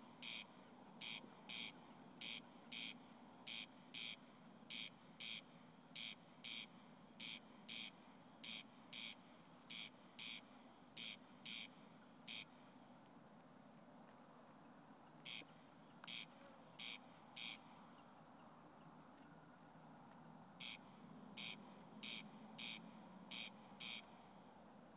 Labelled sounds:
Corn Crake (Crex crex)
- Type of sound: song